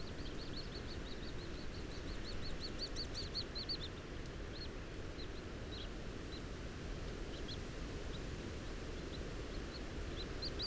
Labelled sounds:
Little Grebe (Tachybaptus ruficollis)
- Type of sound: begging call, call
- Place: Mendip District, Somerset, England, United Kingdom
- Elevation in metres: 0
- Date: 2017-05-13 15:49